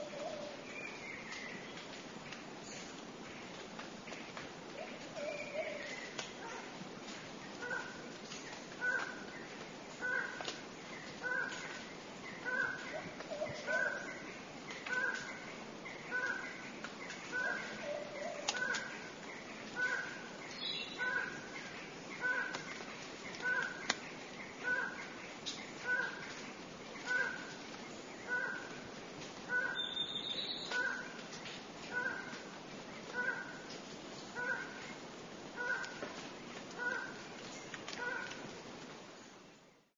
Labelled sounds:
Highland Tinamou (Nothocercus bonapartei)
- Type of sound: song